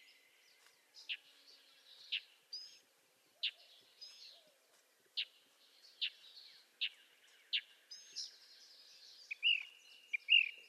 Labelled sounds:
Northern Mockingbird (Mimus polyglottos)
- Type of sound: song